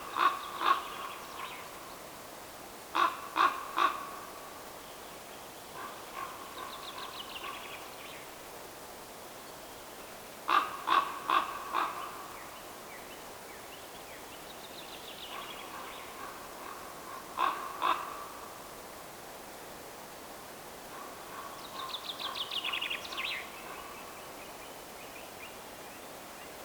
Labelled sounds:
Northern Raven (Corvus corax)